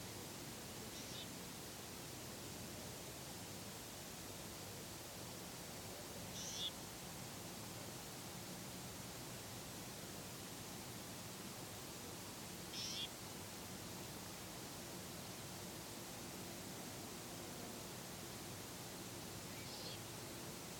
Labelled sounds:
Trumpeter Finch (Bucanetes githagineus)
- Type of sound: flight call, nocturnal flight call
- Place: Province de Boulemane, Fès-Meknès, Morocco
- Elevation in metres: 950
- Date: 2020-05-12 00:15